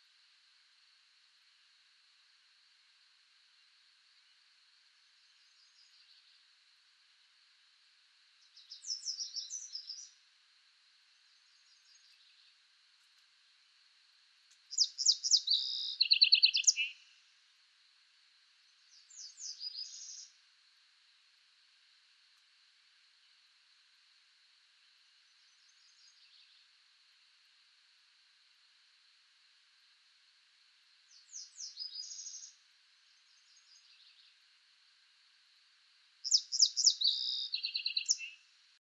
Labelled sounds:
Song Sparrow (Melospiza melodia)
- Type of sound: song